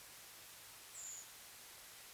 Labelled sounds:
Redwing (Turdus iliacus)
- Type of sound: nocturnal flight call
- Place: Arrondissement de Lisieux (near Petiville), Calvados, Normandie, France
- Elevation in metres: 20
- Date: 2022-03-18 01:30
- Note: 0:01